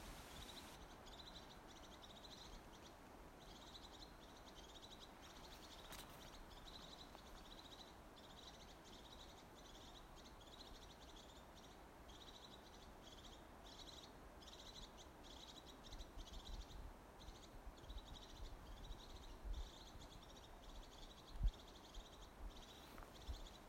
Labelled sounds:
European Crested Tit (Lophophanes cristatus)
- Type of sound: alarm call
- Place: Uppsala, Uppsala län, Sweden
- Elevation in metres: 60
- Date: 2019-09-15 15:30